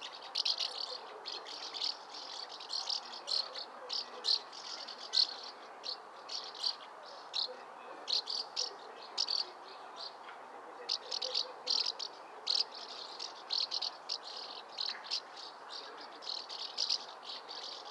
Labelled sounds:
Common House Martin (Delichon urbicum)
- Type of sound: flight call